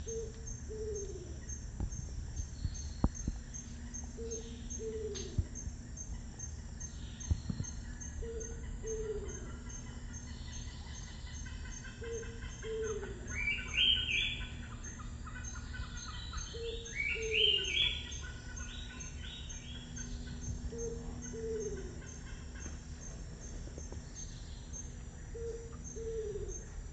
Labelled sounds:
Bornean Ground Cuckoo (Carpococcyx radiceus)
- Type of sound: call
- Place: Lower Kinabatangan River, Sabah, Borneo, Malaysia
- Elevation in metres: 10
- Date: 2022-09-13 18:00